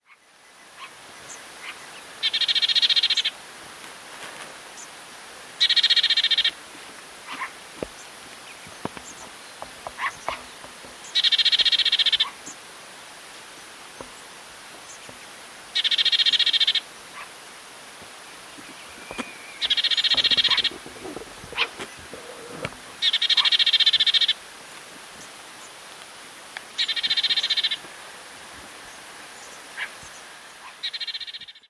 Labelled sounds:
Chinese White-browed Rosefinch (Carpodacus dubius)
- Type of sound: call
- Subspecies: dubius
- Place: Yushu, Qinghai, China
- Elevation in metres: 4800
- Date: 2018-09-27 14:30